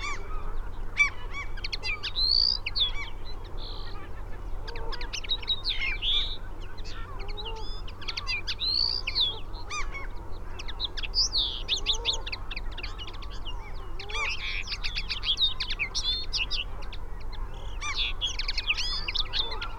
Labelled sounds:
Common Linnet (Linaria cannabina)
- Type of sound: song